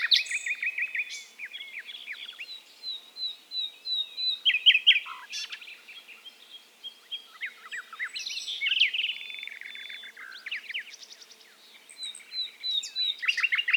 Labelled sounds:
Common Nightingale (Luscinia megarhynchos)
- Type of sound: song